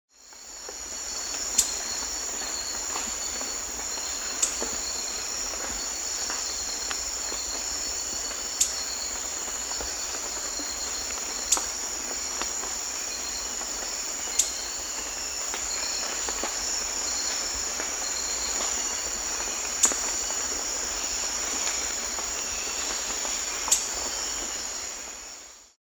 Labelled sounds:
Sulphur-rumped Myiobius (Myiobius sulphureipygius)
- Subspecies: aureatus